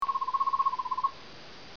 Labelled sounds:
Buff-fronted Owl (Aegolius harrisii)
- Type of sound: song
- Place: Parque do Zizo, Sao Paulo State, Brazil
- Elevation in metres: 800
- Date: 2008-05-19 01:07